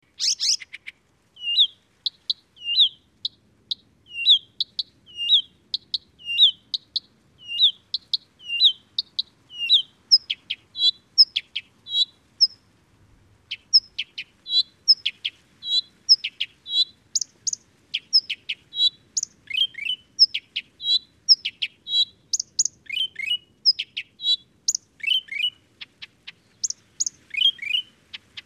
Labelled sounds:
Blyth's Reed Warbler (Acrocephalus dumetorum)
- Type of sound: song
- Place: Våge, Sandsøya, Sande, Møre og Romsdal, Norway
- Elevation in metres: 20
- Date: 2013-06-20